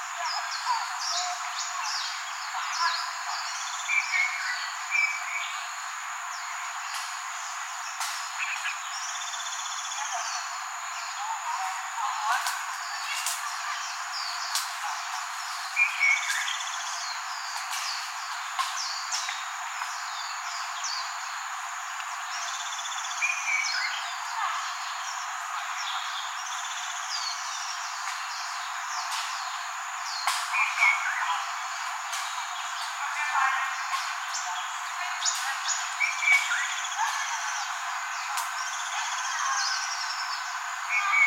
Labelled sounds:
Streak-breasted Scimitar Babbler (Pomatorhinus ruficollis)
- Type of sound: song